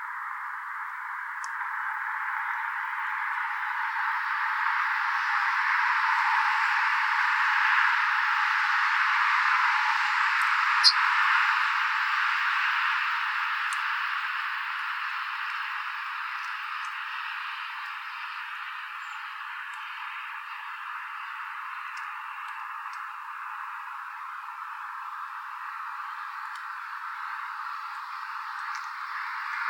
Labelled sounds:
Yellowhammer (Emberiza citrinella)